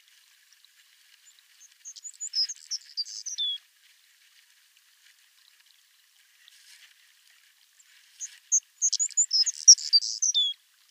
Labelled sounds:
Savannah Sparrow (Passerculus sandwichensis)
- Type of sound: song